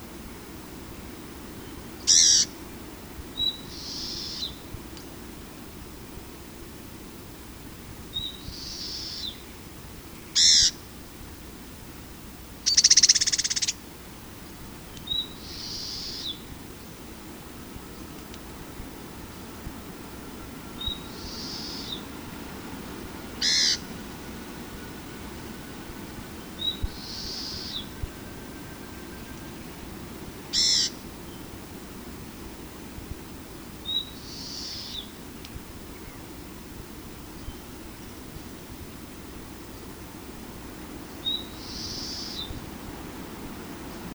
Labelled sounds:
Ochre-rumped Antbird (Drymophila ochropyga)